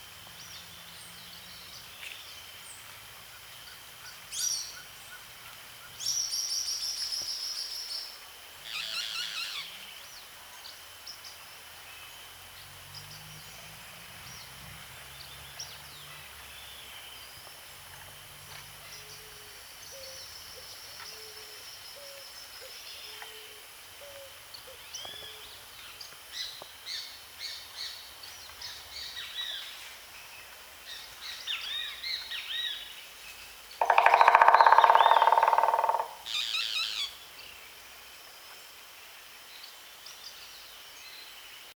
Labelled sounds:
Lineated Woodpecker (Dryocopus lineatus)
- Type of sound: drumming